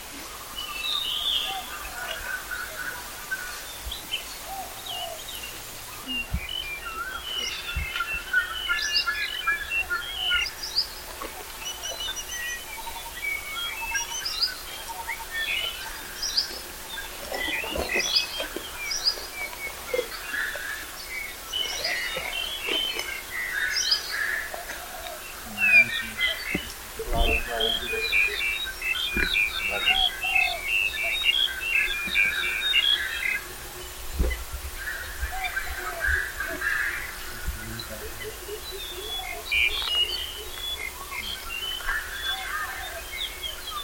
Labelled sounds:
Vinous-breasted Starling (Acridotheres burmannicus)
- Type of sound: call
- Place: Tmat Boey, Preah Vihear Province, Cambodia
- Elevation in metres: 70
- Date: 2015-02-07 07:30